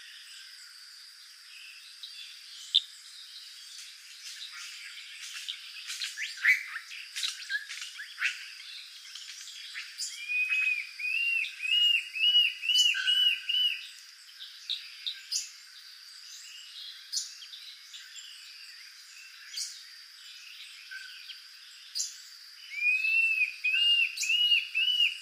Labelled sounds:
Tufted Antshrike (Mackenziaena severa)
- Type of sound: song